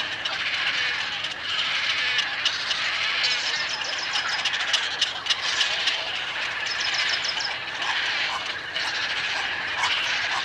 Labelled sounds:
Painted Stork (Mycteria leucocephala)
- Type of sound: call